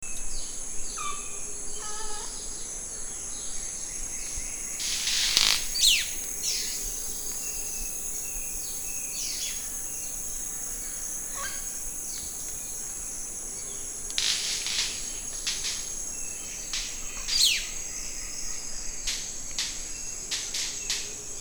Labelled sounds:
Orange-collared Manakin (Manacus aurantiacus)
- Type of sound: song
- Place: Barrigones, Provincia de Puntarenas, Costa Rica
- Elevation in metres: 40
- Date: 2016-01-08 08:00